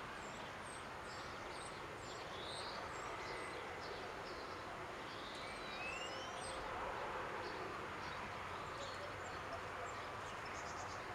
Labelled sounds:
Common Starling (Sturnus vulgaris)
- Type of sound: song